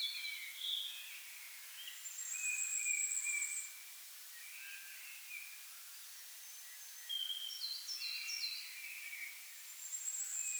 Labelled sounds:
Eurasian Bullfinch (Pyrrhula pyrrhula)